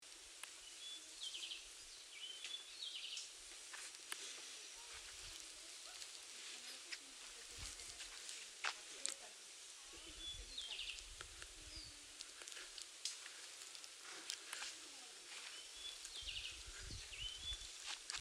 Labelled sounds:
Happy Wren (Pheugopedius felix)
- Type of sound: song
- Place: La Huerta, Jalisco, Mexico
- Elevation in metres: 10
- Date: 2019-01-22 12:00
- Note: Wren species